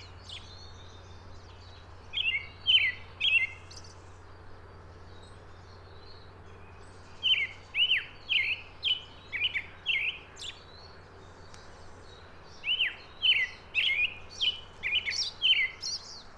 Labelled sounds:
American Robin (Turdus migratorius)
- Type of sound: song